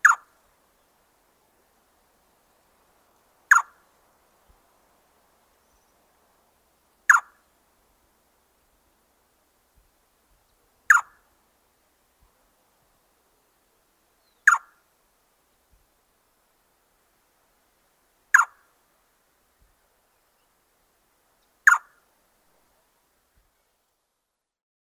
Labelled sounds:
Crested Gallito (Rhinocrypta lanceolata)
- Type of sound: song